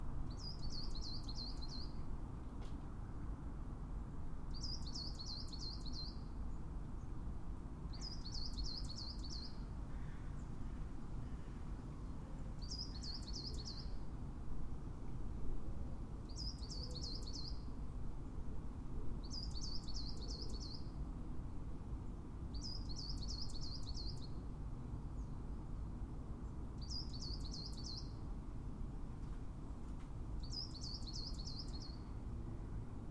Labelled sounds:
Coal Tit (Periparus ater)
- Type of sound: call
- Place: Great Britain (near London), Greater London, England, United Kingdom
- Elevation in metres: 70
- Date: 2020-08-18 06:00